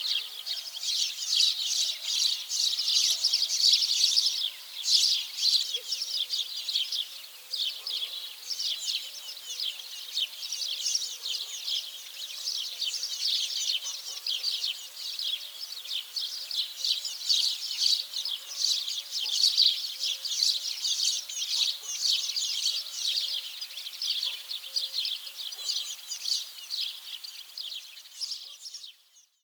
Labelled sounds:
Italian Sparrow (Passer italiae)
- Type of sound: call